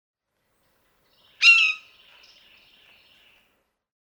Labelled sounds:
Blue Jay (Cyanocitta cristata)
- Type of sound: call
- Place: Oak Hammock Trail, Merritt Island NWR, Brevard County, Florida, United States
- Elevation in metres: 0
- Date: 2014-01-19 08:30